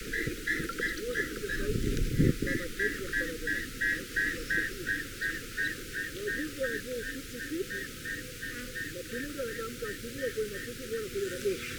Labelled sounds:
Marabou Stork (Leptoptilos crumenifer)
- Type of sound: call
- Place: Kilombero river (sailing on the river), near Ifakara bridge, Ulanga, Morogoro Region, Tanzania
- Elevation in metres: 245
- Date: 2019-07-25 14:49